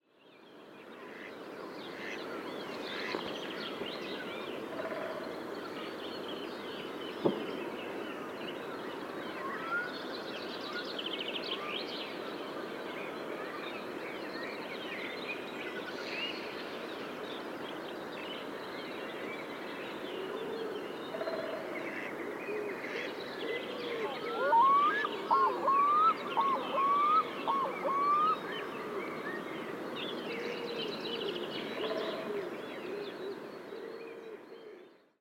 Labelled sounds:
Black-throated Loon (Gavia arctica)
- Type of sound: dawn song, song
- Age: adult
- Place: Tyresta National Park, Sweden
- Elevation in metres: 70
- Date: 2022-04-15 05:30
- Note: Newly returned pair calling on breeding territory